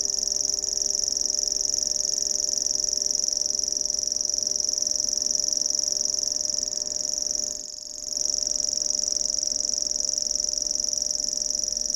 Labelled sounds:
Common Grasshopper Warbler (Locustella naevia)
- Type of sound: song